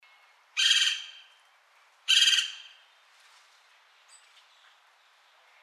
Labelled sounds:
Velasquez's Woodpecker (Melanerpes santacruzi)
- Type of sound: call
- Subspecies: polygrammus
- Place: Tuxtla Gutiérrez, Tuxtla Gutiérrez, Chiapas, Mexico
- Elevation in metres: 500
- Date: 2015-03-19 07:54